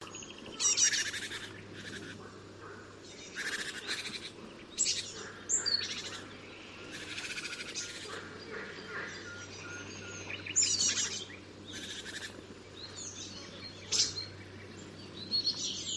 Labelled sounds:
Great Tit (Parus major)
- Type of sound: call
- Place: Creys-Mépieu, Isère, Auvergne-Rhône-Alpes, France
- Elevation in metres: 220
- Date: 2018-06-09 11:00